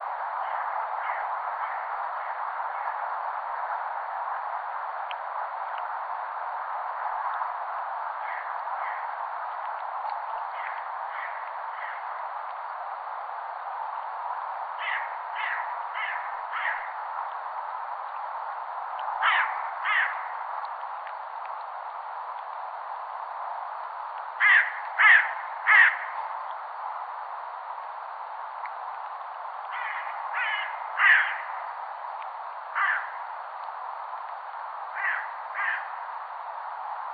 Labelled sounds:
Carrion Crow (Corvus corone)
- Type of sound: call
- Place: Siebentischwald, Augsburg, Bavarian Swabia, Bavaria, Germany
- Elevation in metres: 500
- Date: 2014-11-29 12:30